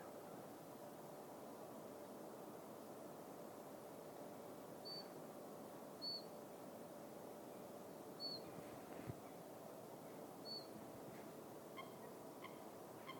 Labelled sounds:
Common Chiffchaff (Phylloscopus collybita)
- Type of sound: call
- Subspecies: tristis
- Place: Great Britain (near Sully), Vale of Glamorgan, Wales, United Kingdom
- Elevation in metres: 10
- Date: 2021-11-23 10:00